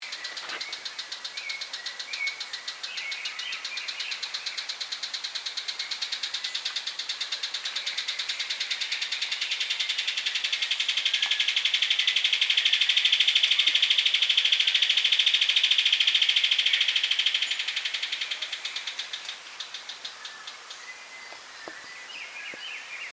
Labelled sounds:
Olivaceous Woodcreeper (Sittasomus griseicapillus)
- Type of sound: call
- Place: Teresópolis, Rio de Janeiro, Brazil
- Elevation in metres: 1200
- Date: 2017-10-19 16:00